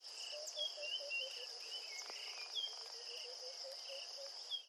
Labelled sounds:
White-browed Coucal (Centropus superciliosus)
- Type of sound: flight call, song
- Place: Kolwezi, Katanga, Congo (Democratic Republic)
- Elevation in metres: 1300
- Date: 2017-10-28 09:30
- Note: Miombo scrub habitat